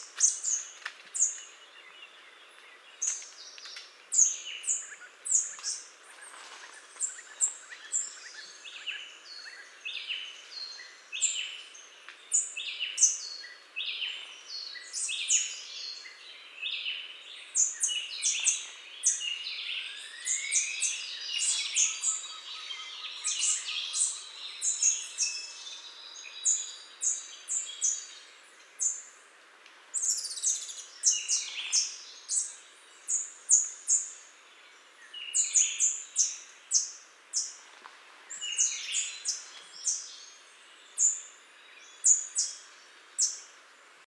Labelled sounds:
Golden-browed Warbler (Basileuterus belli)
- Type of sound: call